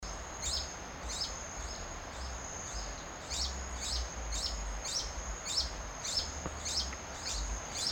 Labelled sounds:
Long-billed Hermit (Phaethornis longirostris)
- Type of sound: call
- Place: Río Santiago Nature Resort, Masica, Atlántida, Honduras
- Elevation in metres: 160
- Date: 2016-02-03 13:00